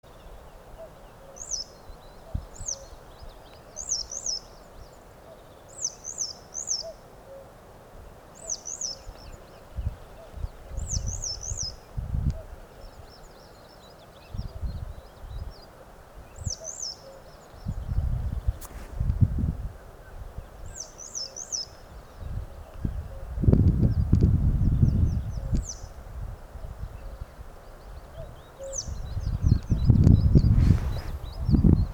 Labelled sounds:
Western Yellow Wagtail (Motacilla flava)
- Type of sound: song
- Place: Purovsky District, Yamalo-Nenets Autonomous Okrug, Russian Federation
- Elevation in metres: 60
- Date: 2018-06-06 01:00